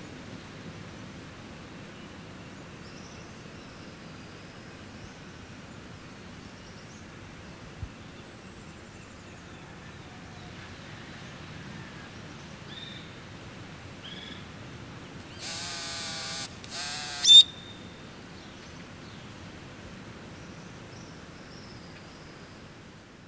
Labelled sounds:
Great-tailed Grackle (Quiscalus mexicanus)